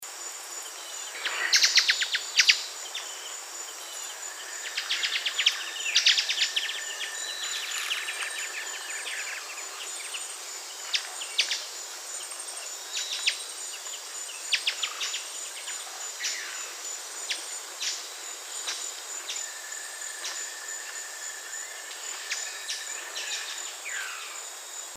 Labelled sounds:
White-plumed Antbird (Pithys albifrons)
- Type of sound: call
- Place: Allpahuayo-Mishana Reserve, Loreto, Peru
- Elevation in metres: 150
- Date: 2009-12-28 10:35